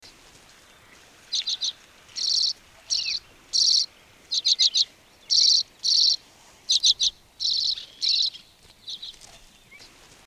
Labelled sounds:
Arctic Redpoll (Acanthis hornemanni)
- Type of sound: song
- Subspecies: exilipes
- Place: Pilgrim River Bridge, Kougarok Road, Nome Census Area, Alaska, United States
- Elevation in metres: 70
- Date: 2013-06-04 11:30
- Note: Natural vocalizations; songs in flight from one of the same flock as in XC142564, visually confirmed as Hoary